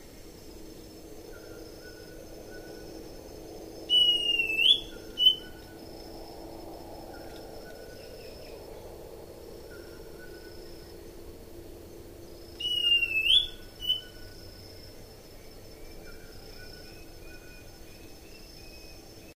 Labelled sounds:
Guianan Schiffornis (Schiffornis olivacea)
- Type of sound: song